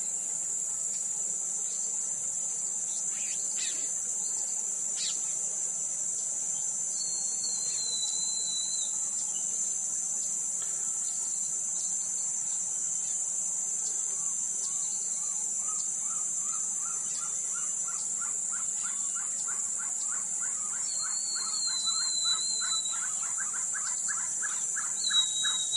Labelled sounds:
Great Black Hawk (Buteogallus urubitinga)